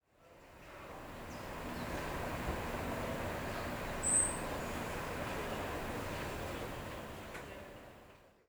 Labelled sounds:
Grey-backed Thrush (Turdus hortulorum)
- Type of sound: call
- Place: Tianlin Community, Shanghai, China
- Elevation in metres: 10
- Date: 2022-11-24 07:48